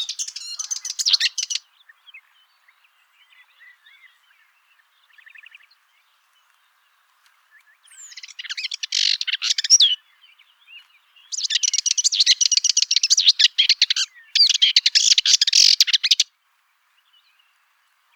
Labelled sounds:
Common Whitethroat (Curruca communis)